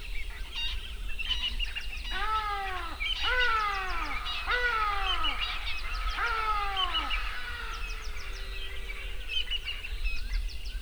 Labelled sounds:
Hadada Ibis (Bostrychia hagedash)
- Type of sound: call
- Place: Mpala Safari Lodge, South Africa
- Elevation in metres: 360
- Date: 2018-11-11 05:34